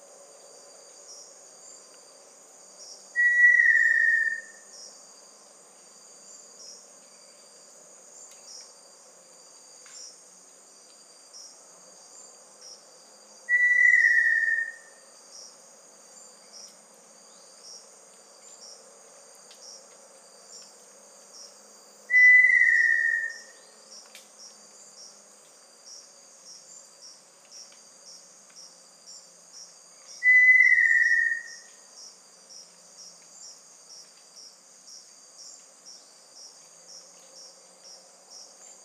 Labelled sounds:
Little Tinamou (Crypturellus soui)
- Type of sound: song